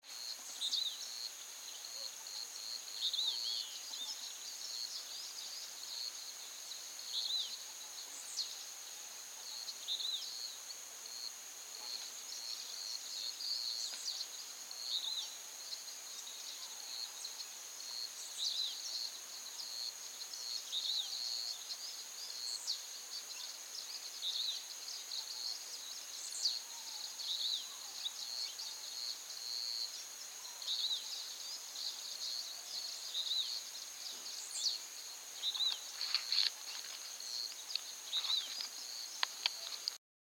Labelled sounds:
Yellow-bellied Elaenia (Elaenia flavogaster)
- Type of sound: song
- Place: Belo Oriente, Minas Gerais, Brazil
- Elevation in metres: 260
- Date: 2013-11-18 12:00